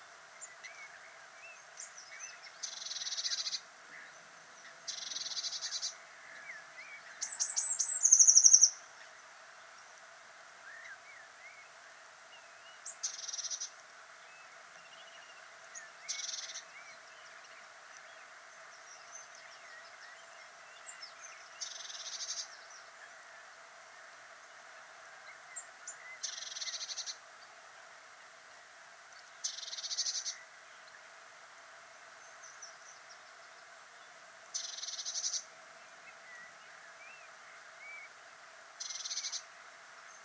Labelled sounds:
Eurasian Blue Tit (Cyanistes caeruleus)
- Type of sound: call
- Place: Tacumshin Lake (East End), County Wexford, Ireland
- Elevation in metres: 0
- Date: 2024-02-16 18:00